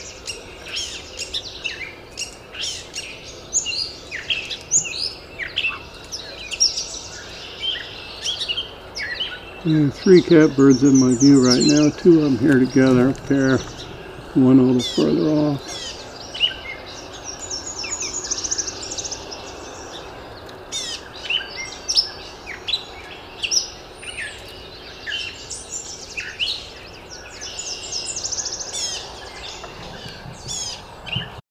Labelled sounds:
Grey Catbird (Dumetella carolinensis)